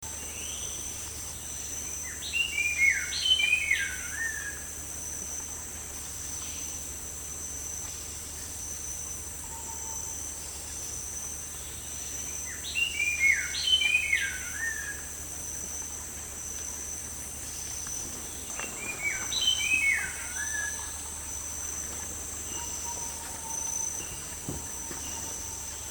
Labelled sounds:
Sooty-capped Babbler (Malacopteron affine)
- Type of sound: subsong
- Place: Gunung Mulu NP, Sarawak, Borneo, Malaysia
- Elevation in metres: 120
- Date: 2017-12-22 09:30
- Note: Short subsong/call as found in a few other recordings but the 'Laughingthrush-like' ending seems new. ID not completely sure